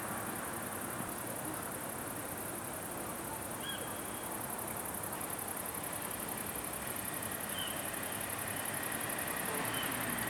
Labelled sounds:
Eurasian Scops Owl (Otus scops)
- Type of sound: alarm call
- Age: adult
- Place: Nová Ulice, Olomouc, Olomoucký kraj, Czech Republic
- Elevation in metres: 240
- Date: 2021-07-23 22:09